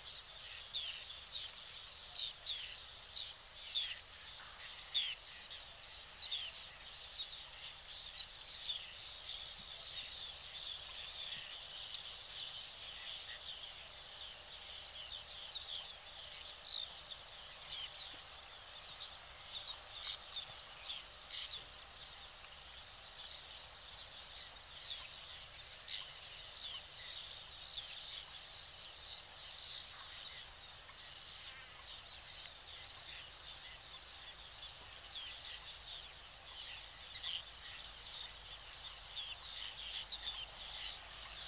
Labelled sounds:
Yellow-crowned Bishop (Euplectes afer)